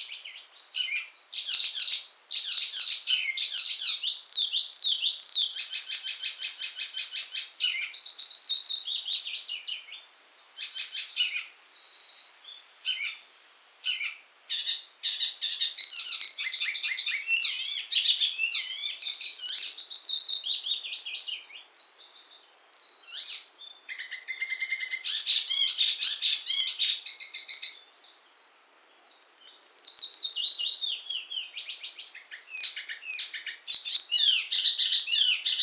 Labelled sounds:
Icterine Warbler (Hippolais icterina)